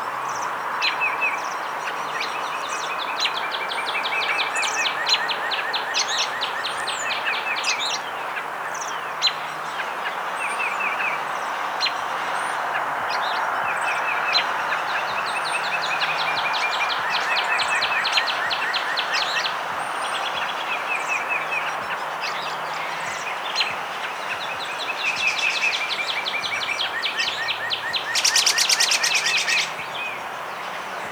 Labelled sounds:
American Robin (Turdus migratorius)
- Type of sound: call
- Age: adult
- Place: Chapel Hill, Orange County, North Carolina, United States
- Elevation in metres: 110
- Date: 2024-03-25 18:00
- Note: rush hour, squabbling robins